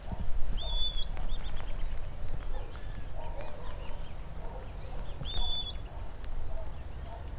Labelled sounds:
Southern Beardless Tyrannulet (Camptostoma obsoletum)
- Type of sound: call, song
- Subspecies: obsoletum
- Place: Rio João Mendes, Niterói, Rio de Janeiro, Brazil
- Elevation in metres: 0
- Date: 2019-06-08 10:15